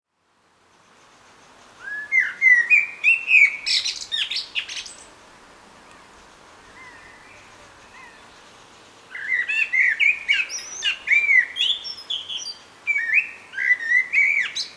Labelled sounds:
Common Blackbird (Turdus merula)
- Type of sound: song
- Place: Naturpark Stromberg-Heuchelberg, Baden-Württemberg, Germany
- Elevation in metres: 300
- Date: 2015-07-01
- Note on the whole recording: Part 2 of 2 (part 1 XC255016). Edge of forest. Early evening